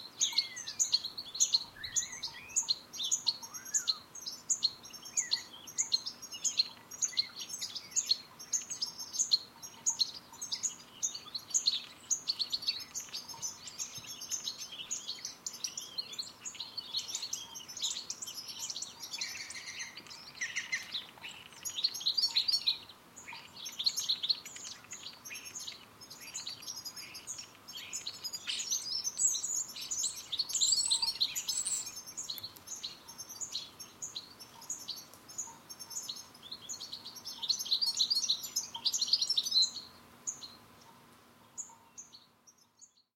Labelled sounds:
European Goldfinch (Carduelis carduelis)